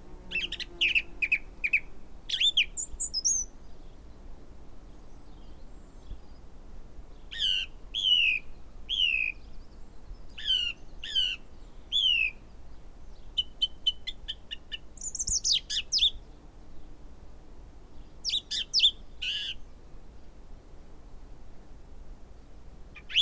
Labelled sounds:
Song Thrush (Turdus philomelos)
- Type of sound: song